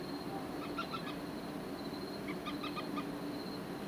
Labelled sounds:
Common Moorhen (Gallinula chloropus)
- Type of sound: nocturnal flight call
- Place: Saint-Rambert-d'Albon, Drôme, Auvergne-Rhône-Alpes, France
- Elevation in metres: 160
- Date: 2020-05-01 23:30